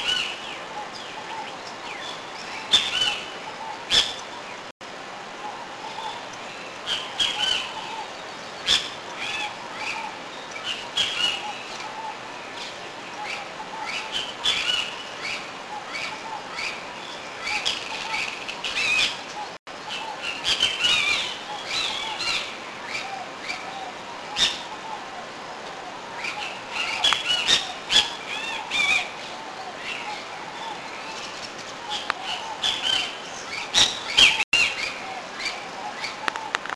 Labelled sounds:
Great Kiskadee (Pitangus sulphuratus)
- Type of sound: song